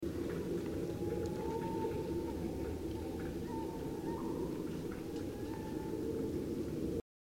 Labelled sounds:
Tawny Owl (Strix aluco)
- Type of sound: song
- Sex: male
- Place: Brénod, Ain, Auvergne-Rhône-Alpes, France
- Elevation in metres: 900
- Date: 2018-10-13 06:30